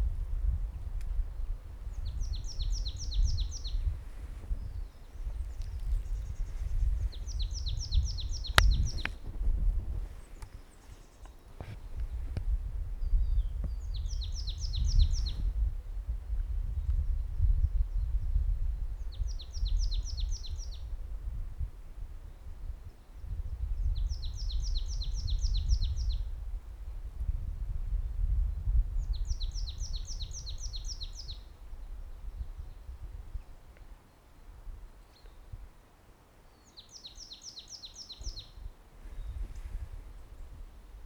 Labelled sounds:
Marsh Tit (Poecile palustris)
- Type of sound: song